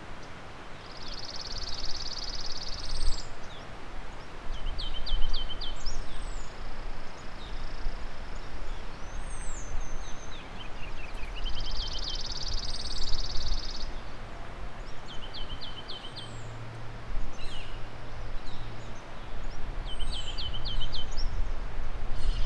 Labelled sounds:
Ruby-crowned Kinglet (Corthylio calendula)
- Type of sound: song